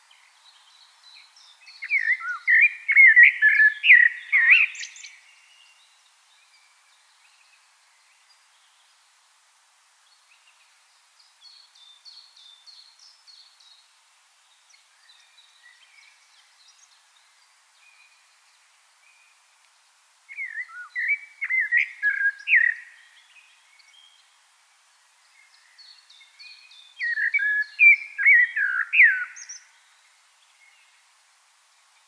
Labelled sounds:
Common Blackbird (Turdus merula)
- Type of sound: song